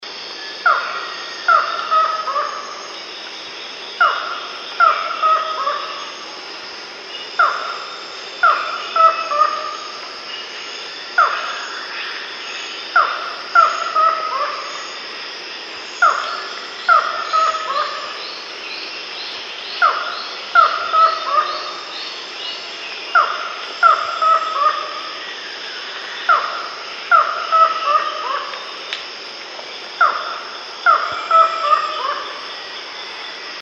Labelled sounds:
Cryptic Forest Falcon (Micrastur mintoni)
- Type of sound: song
- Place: Brazil Serra dos Carajás, PA, Brazil
- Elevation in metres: 380
- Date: 2006-01-22 09:00